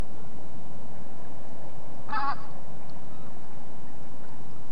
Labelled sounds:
Pink-footed Goose (Anser brachyrhynchus)
- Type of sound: nocturnal flight call
- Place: Ballyvoge, Cork, County Cork, Ireland
- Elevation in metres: 50
- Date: 2021-10-20 03:00